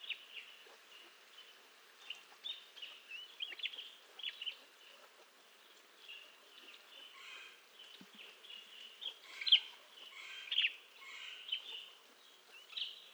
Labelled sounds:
Grey Silky-flycatcher (Ptiliogonys cinereus)
- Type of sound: call